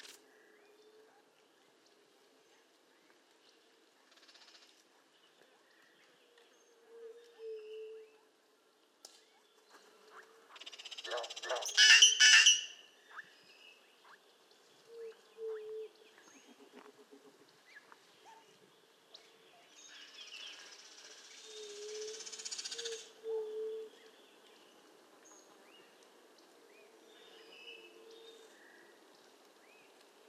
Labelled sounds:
Mexican Cacique (Cassiculus melanicterus)
- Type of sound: call